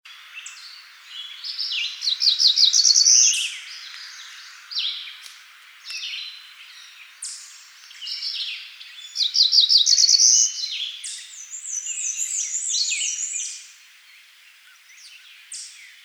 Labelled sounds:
Cerulean Warbler (Setophaga cerulea)
- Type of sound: song
- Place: Delaware Water Gap area, Warren Co., NJ, United States
- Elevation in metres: 130
- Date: 2012-05-13 10:40
- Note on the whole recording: Natural song from a third male perched about 7m up in midstory of an ash tree in mixed deciduous forest near Delaware River